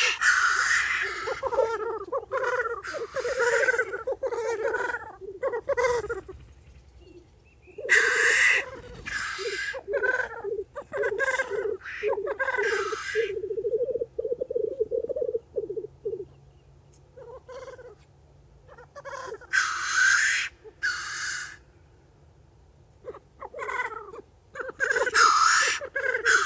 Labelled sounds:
Black Grouse (Lyrurus tetrix)
- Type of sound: song